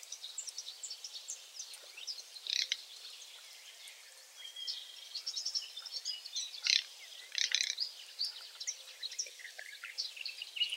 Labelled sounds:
Garganey (Spatula querquedula)
- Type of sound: call